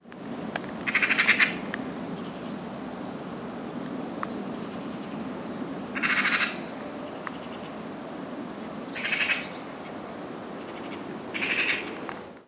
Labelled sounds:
Eurasian Magpie (Pica pica)
- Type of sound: call
- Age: adult
- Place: Amsterdam, Amsterdam, Noord-Holland, Netherlands
- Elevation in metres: 0
- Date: 2020-08-08 09:50